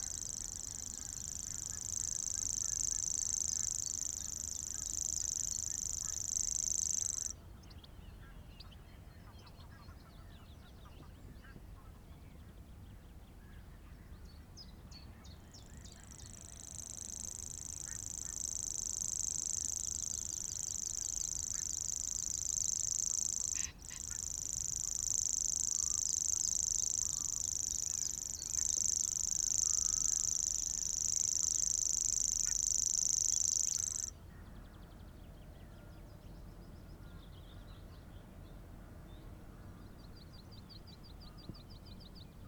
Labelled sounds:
Common Grasshopper Warbler (Locustella naevia)
- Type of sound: song